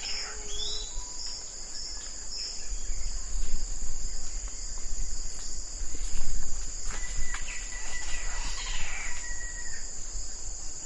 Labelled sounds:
Squirrel Cuckoo (Piaya cayana)
- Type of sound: call